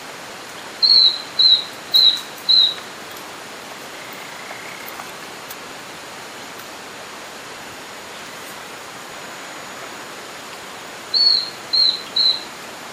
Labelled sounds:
Rufous Casiornis (Casiornis rufus)
- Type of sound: call
- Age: adult
- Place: Santa Rita do Novo Destino, Goiás, Chácara Jayrson, Brazil
- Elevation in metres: 500
- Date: 2022-04-28 6:32